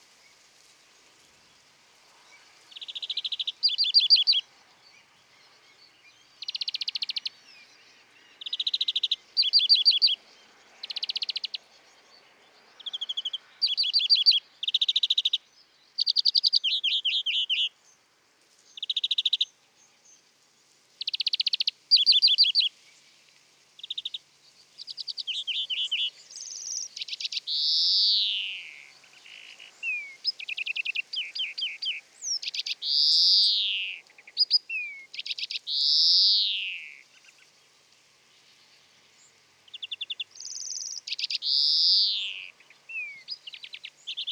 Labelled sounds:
European Greenfinch (Chloris chloris)
- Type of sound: song